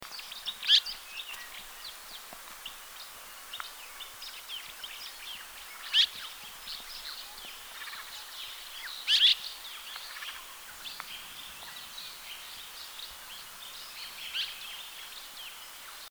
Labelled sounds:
Red-rumped Swallow (Cecropis daurica)
- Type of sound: flight call
- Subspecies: emini
- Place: Malawi-Zambia border nr Chelinda, Nyika NP, Chitipa, Northern Region, Zambia
- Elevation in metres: 2100
- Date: 2015-12-01 11:00
- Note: Although the birds were seen, views were poor and there is a small possibility that this was in fact Red-breasted Swallow C. semirufa but the voice does not seem to match that species. The birds were flying around exposed rocks where they were possibly breeding